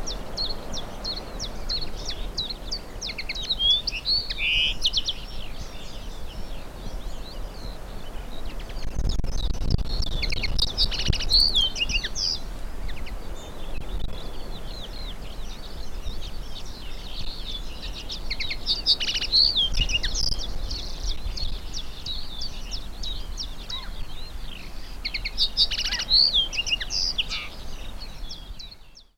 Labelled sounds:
Common Linnet (Linaria cannabina)